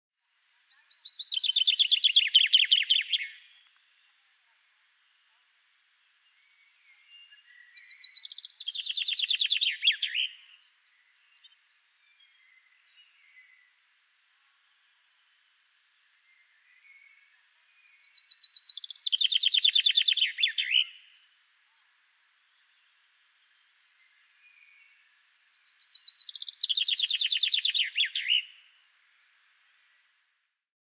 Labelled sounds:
Common Chaffinch (Fringilla coelebs)
- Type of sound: song
- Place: Ribeira Da Vaca, Madeira, Madeira, Portugal
- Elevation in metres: 480
- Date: 2017-06-03 15:00